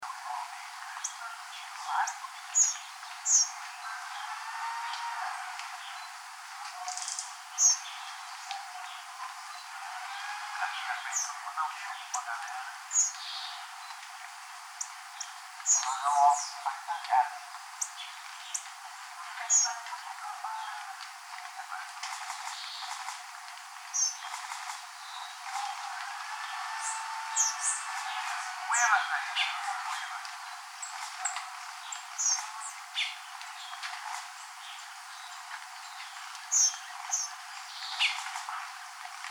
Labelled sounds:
Black-capped Tanager (Stilpnia heinei)
- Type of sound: call
- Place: Distrito Metropolitano de Quito, Pichincha, Ecuador
- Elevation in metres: 1800
- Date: 2014-07-04 13:00